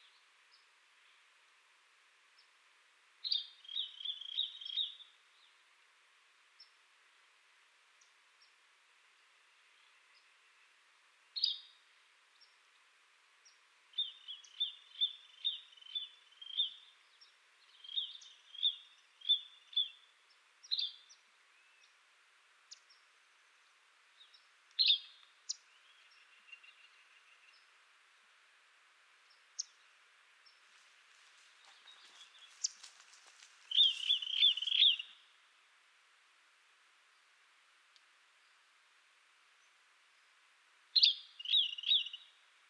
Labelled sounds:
Buff-breasted Flycatcher (Empidonax fulvifrons)